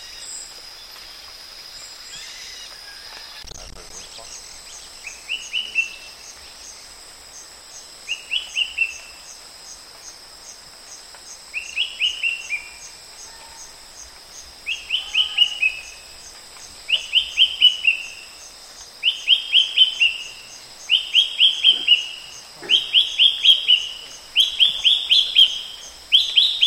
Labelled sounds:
Philippine Hawk-Cuckoo (Hierococcyx pectoralis)
- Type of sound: song